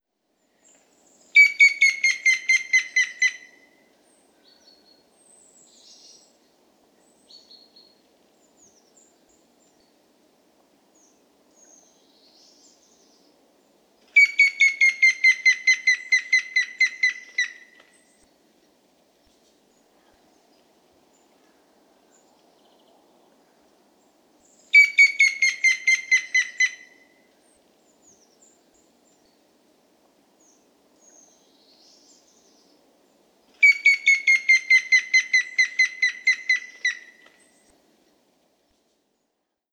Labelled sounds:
Grey-headed Woodpecker (Picus canus)
- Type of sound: song
- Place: Baggböle, Umeå, Västerbottens län, Sweden
- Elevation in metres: 10
- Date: 2021-03-19 07:30
- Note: Intervals between calls shortened, looped track (1 x)